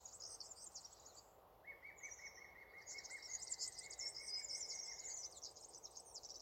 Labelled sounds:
European Green Woodpecker (Picus viridis)
- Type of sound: song
- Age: adult
- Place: Casali del Manco (near Neto di Monaco), Province of Cosenza, Calabria, Italy
- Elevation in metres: 1400
- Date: 2022-04-08 14:34